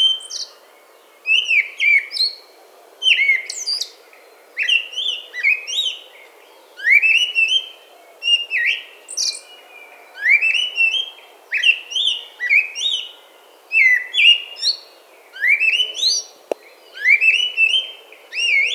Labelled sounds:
Great Thrush (Turdus fuscater)
- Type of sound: song